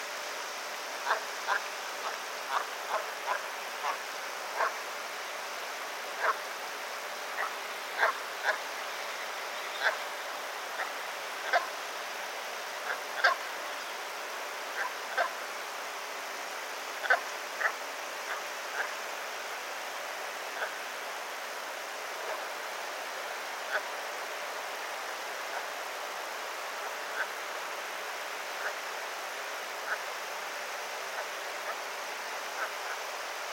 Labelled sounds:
Brant Goose (Branta bernicla)
- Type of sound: nocturnal flight call
- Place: Nationalparkzentrum Wattenmeer (near Cuxhaven), Niedersachsen, Germany
- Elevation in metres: 10
- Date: 2023-06-05 03:30